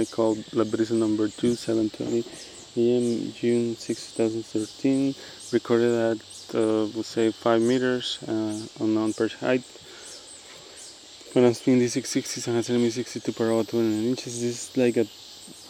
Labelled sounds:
Stripe-throated Hermit (Phaethornis striigularis)
- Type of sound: song